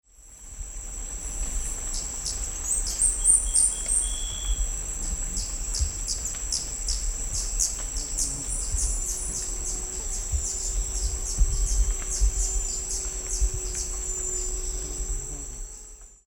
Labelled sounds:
Tooth-billed Hummingbird (Androdon aequatorialis)
- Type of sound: call
- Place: Esmeraldas: Awacachi Biological Corridor, Río Bogotá area, Ecuador
- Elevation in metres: 100
- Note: Moore et al. 2013: Bird Sounds of Ecuador DVD 3-4 birds